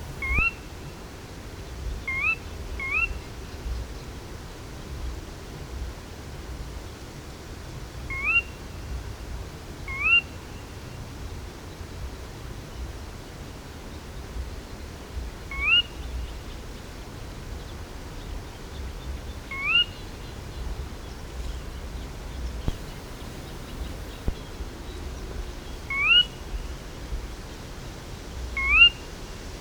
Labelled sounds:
Sora (Porzana carolina)
- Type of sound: song